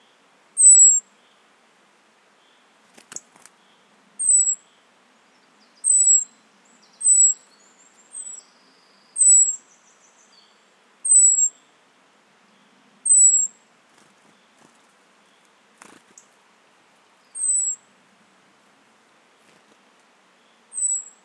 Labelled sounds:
European Robin (Erithacus rubecula)
- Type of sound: alarm call